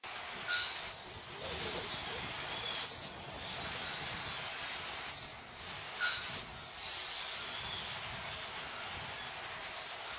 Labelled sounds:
Black-faced Solitaire (Myadestes melanops)
- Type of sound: song
- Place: Monteverde Cloud Forest Biological Preserve (near Monteverde), Provincia de Puntarenas, Costa Rica
- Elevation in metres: 1500
- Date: 1987-06-19 16:00